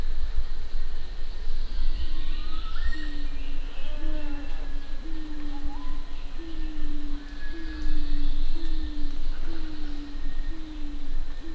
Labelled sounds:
Afep Pigeon (Columba unicincta)
- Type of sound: song
- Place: Ngogo Research Camp, Kibale National Park, Kabarole, Western Region, Uganda
- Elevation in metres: 1400
- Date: 2013-03-03 06:30
- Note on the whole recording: Mystery sound in background